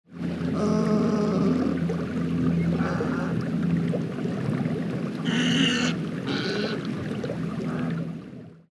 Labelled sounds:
Little Egret (Egretta garzetta)
- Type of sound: call, flight call
- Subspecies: garzetta
- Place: Općina Pag, Zadarska županija, Croatia
- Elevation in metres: 110
- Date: 2021-08-18 21:00